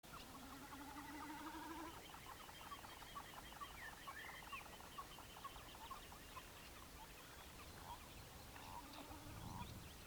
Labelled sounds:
Common Snipe (Gallinago gallinago)
- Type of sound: song
- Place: Petropavlovo, Kilemarskiy Rayon, Respublika Mariy El, Russian Federation
- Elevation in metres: 80
- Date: 2019-05-04 04:00